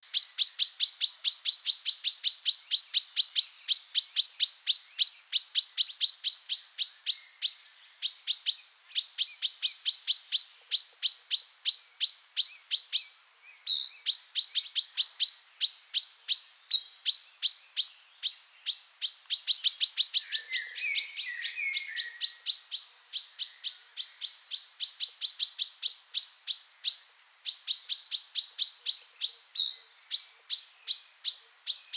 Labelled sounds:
Common Chaffinch (Fringilla coelebs)
- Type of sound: alarm call
- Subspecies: coelebs
- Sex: male
- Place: Paslières, Puy-de-Dôme, Auvergne-Rhône-Alpes, France
- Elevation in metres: 400
- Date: 2019-05-31 20:30
- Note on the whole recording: Adult male chaffinch alerting as a dog approaches its fledgling perched on a branch. Distance: <3m Equipment: Tascam DR-100mkIII + Sennheiser ME-66/K6 + Rycote Windjammer Edits: -12dB high-pass filter at 1200Hz